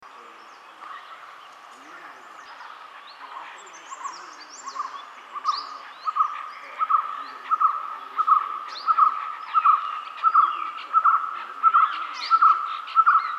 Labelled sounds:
White-cheeked Barbet (Psilopogon viridis)
- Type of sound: song
- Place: Thattekad Bird Sanctuary--Urulanthanni, Idukki County, Kerala, India
- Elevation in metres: 60
- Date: 2016-02-01 17:09